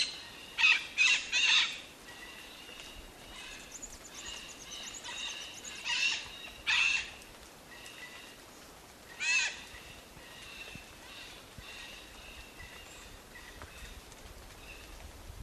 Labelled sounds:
Golden-plumed Parakeet (Leptosittaca branickii)